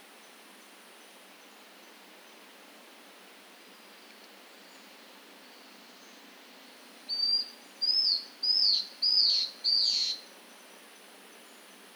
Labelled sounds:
Scaled Antbird (Drymophila squamata)